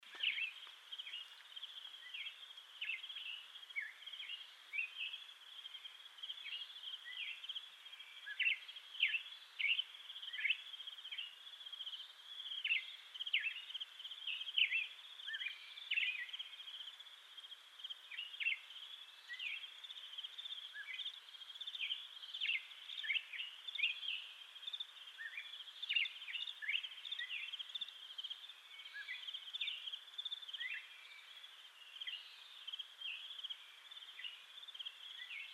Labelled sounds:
Hepatic Tanager (Piranga hepatica)
- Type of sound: song
- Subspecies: hepatica
- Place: Cave Creek Canyon, Middle Fork, Chiricahua Mountains, Cochise County, Arizona, United States
- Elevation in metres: 1600
- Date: 2015-05-29 04:42
- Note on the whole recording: two birds singing initially, then one; rather slow, hesitant, continuous song at dawn; primarily the individual I called No 1 on this date